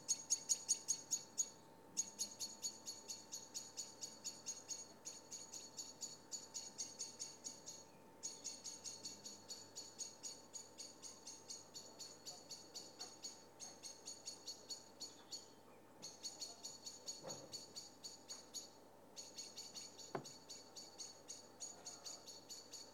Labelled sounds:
Common Blackbird (Turdus merula)
- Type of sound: alarm call